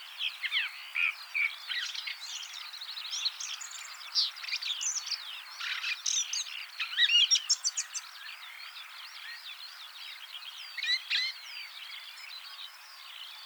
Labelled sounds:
Song Thrush (Turdus philomelos)